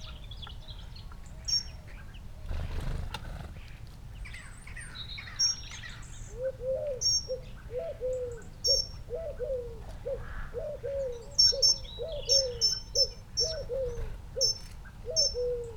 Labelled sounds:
Dunnock (Prunella modularis)
- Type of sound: call